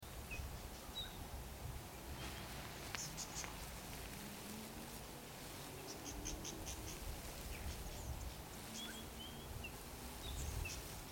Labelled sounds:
Spotted Pardalote (Pardalotus punctatus)
- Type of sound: call
- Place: Peter Murrell Conservation Area, Tas, Australia
- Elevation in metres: 60
- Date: 2022-04-18 12:00
- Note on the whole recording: Birds calling from high in the trees - they sound to me like a pardalote - possibly 40 spotted or spotted